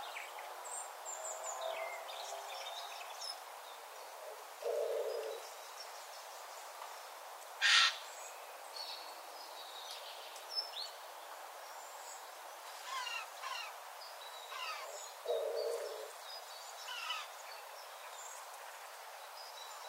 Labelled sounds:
Eurasian Jay (Garrulus glandarius)